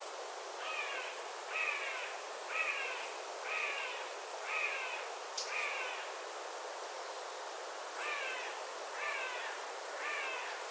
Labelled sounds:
Common Buzzard (Buteo buteo)
- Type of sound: begging call
- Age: juvenile
- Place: Augsburg, Siebentischwald, Siebenbrunner Quellflur (north), Germany
- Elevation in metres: 500
- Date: 2014-08-30 07:30
- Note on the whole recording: in mixed forest - sound was for 2 hours trapped